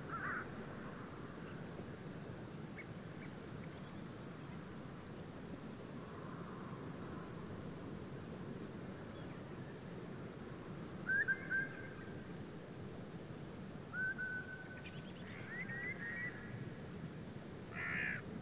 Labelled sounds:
Redwing (Turdus iliacus)
- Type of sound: nocturnal flight call